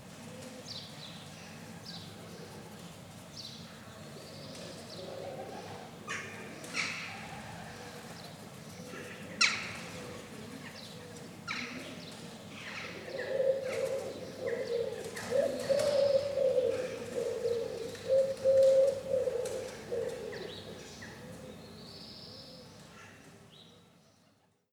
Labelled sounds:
Common Wood Pigeon (Columba palumbus)
- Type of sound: song